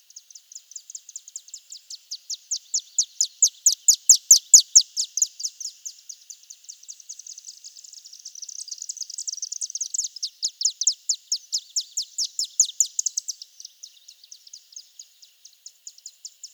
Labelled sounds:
Chimney Swift (Chaetura pelagica)
- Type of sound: flight call